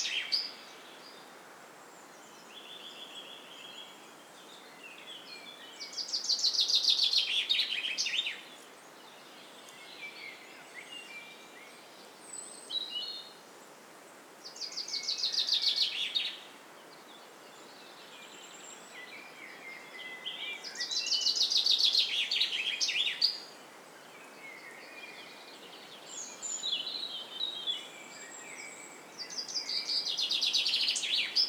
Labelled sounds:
Common Chaffinch (Fringilla coelebs)
- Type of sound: song